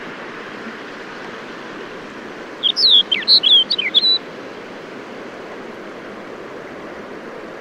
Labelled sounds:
Snow Bunting (Plectrophenax nivalis)
- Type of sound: song
- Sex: male
- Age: adult
- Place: Zackenberg Research Station, Greenland, Denmark
- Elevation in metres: 30
- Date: 2018-07-06 14:30
- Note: Single song strophe given in song flight. Same individual as XC514050